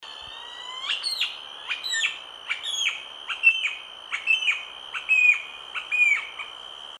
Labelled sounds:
White-throated Woodcreeper (Xiphocolaptes albicollis)
- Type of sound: song
- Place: Reserva Ecológica de Guapiaçu, RJ, Brazil
- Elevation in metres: 50
- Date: 2008-08-26 18:20